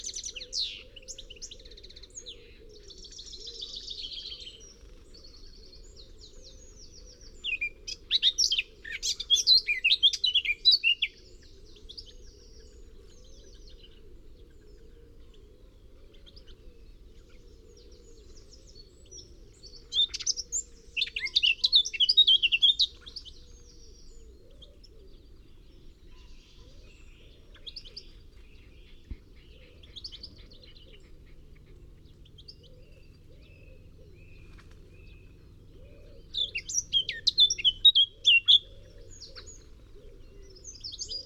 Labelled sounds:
Eurasian Blackcap (Sylvia atricapilla)
- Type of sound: song
- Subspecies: atricapilla
- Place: Ryedale District (near West Lutton), North Yorkshire, England, United Kingdom
- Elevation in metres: 100
- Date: 2009-07-09